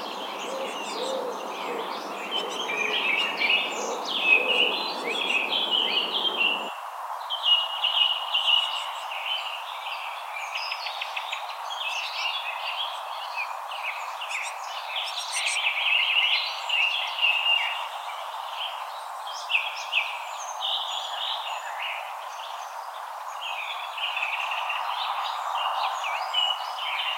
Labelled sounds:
Great Tit (Parus major)
- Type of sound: call